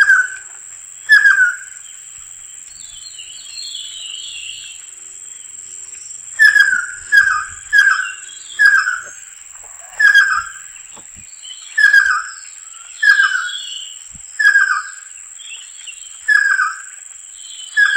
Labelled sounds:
Ruddy Kingfisher (Halcyon coromanda)